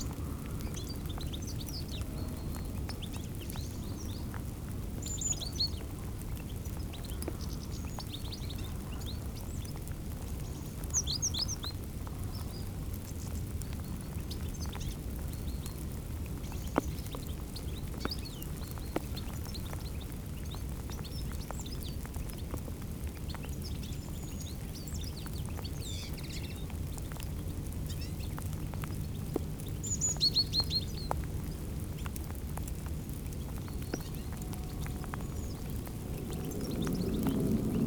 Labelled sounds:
European Goldfinch (Carduelis carduelis)
- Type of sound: call